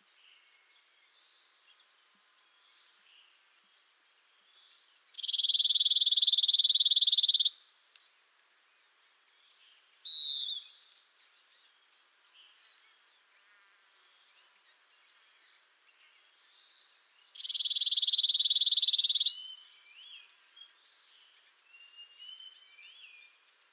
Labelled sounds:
Chipping Sparrow (Spizella passerina)
- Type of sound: song